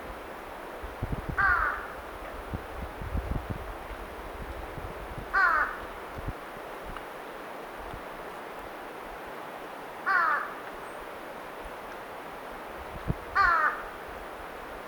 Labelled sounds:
Large-billed Crow (Corvus macrorhynchos)
- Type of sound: call
- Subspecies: colonorum
- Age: adult
- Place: Taiwan, Chiayi County, Taiwan Province
- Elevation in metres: 3500
- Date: 2019-06-20 10:28